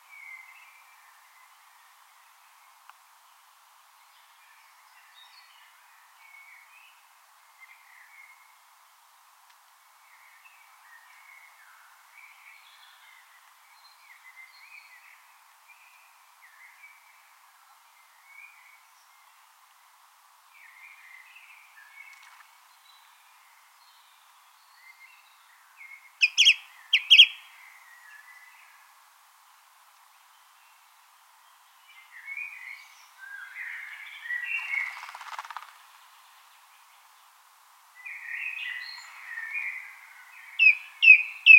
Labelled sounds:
Song Thrush (Turdus philomelos)
- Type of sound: song